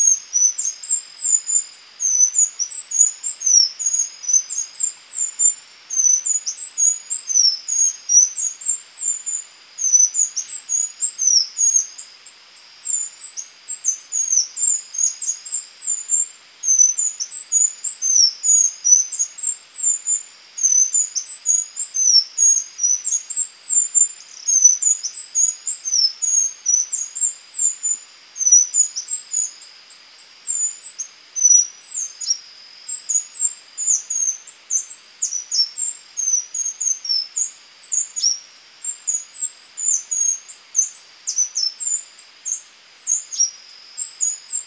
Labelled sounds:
Sooty-faced Finch (Arremon crassirostris)
- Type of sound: song